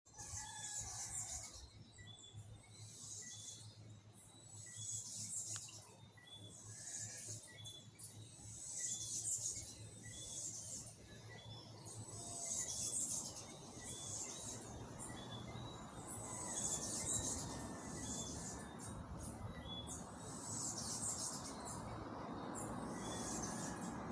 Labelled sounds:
Bananaquit (Coereba flaveola)
- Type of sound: call, song
- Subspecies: martinicana
- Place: La Trinité, La Trinité, France
- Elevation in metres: 80
- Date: 2022-04-07 06:48